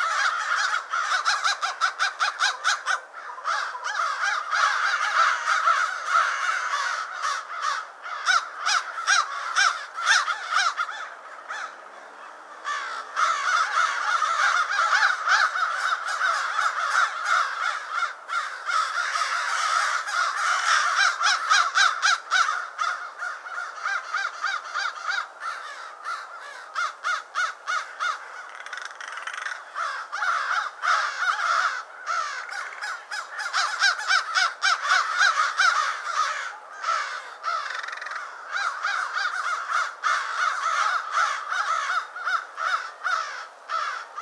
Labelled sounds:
American Crow (Corvus brachyrhynchos)
- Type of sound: call